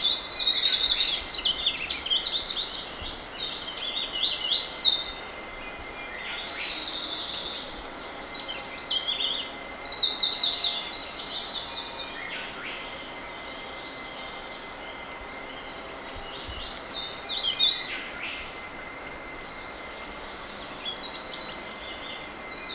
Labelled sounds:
Lompobattang Leaf Warbler (Phylloscopus sarasinorum)
- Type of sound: song